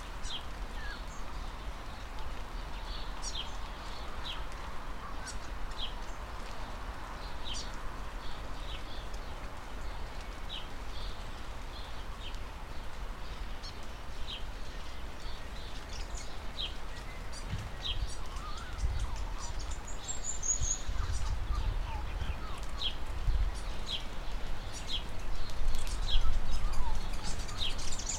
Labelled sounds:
New Zealand Fantail (Rhipidura fuliginosa)